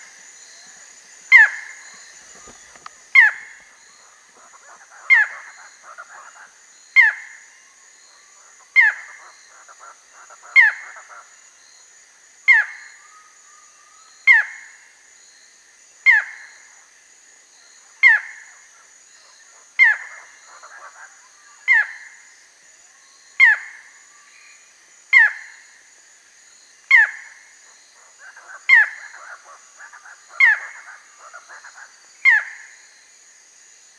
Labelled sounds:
Barred Forest Falcon (Micrastur ruficollis)
- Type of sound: call, song
- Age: adult
- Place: Bolpebra (near Centro), Nicolas Suarez, Departamento de Pando, Bolivia
- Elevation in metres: 280
- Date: 2022-09-30 18:22
- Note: Natural song, near large bamboo field close to the Acre river